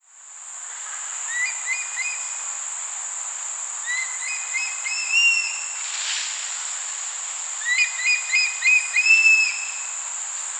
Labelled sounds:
Changeable Hawk-Eagle (Nisaetus cirrhatus)
- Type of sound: flight call
- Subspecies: limnaeetus
- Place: Dairy Farm Nature Park, Singapore
- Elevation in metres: 50
- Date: 2020-11-22 10:30